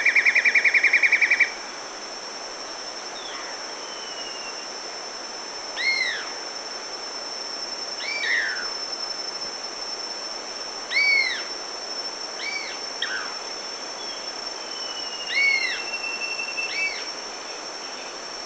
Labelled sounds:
Black-and-yellow Broadbill (Eurylaimus ochromalus)